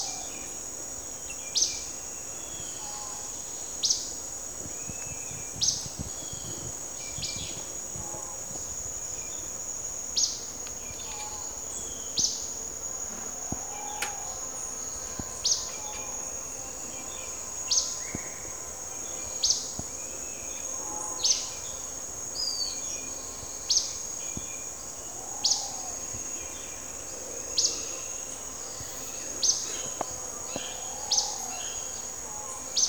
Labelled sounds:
Acadian Flycatcher (Empidonax virescens)
- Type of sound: call